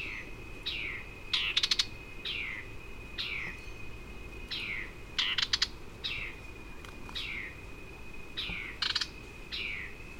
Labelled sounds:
Moustached Wren (Pheugopedius genibarbis)
- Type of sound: call